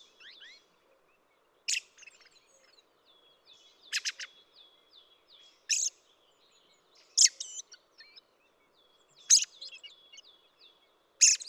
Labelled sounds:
Red-throated Thrush (Turdus ruficollis)
- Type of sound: song